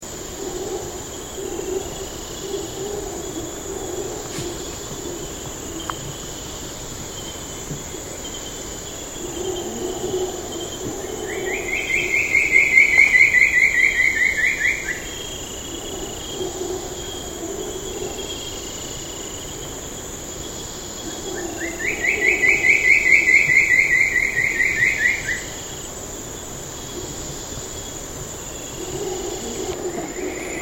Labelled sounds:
Cocoa Woodcreeper (Xiphorhynchus susurrans)
- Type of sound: song
- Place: Calle Panameños, Horquetas Sarapiqui, Heredia, Costa Rica
- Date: 2012-07-09 16:56